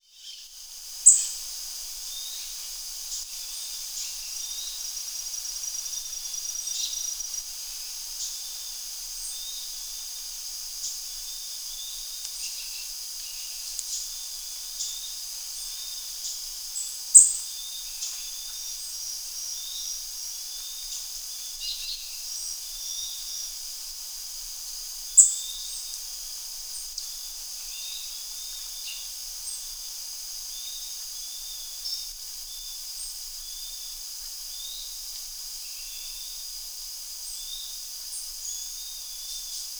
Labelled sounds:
Fiery-throated Fruiteater (Pipreola chlorolepidota)
- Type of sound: call
- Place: Wild Sumaco Lodge, Cantón Archidona, Napo, Ecuador
- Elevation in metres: 1500
- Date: 2024-03-06 11:19